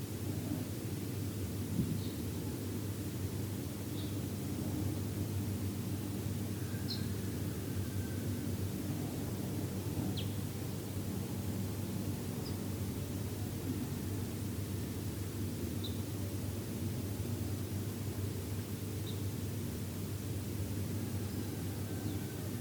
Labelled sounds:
Ortolan Bunting (Emberiza hortulana)
- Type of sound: call, flight call, nocturnal flight call
- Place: Abrantes NFC1, Portugal
- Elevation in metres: 160
- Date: 2018-09-07 05:00
- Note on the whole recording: At 5:02 at least 3 different birds calling. They might have landed has the calls are pretty clear for a long period. Then silence...At 5:13 a new set of calls starts. Eather the same birds or another group moving. Outside the night period (at 5:42 and 6:02) there are calls audible nearby, so my guess is that the birds had stopover for a while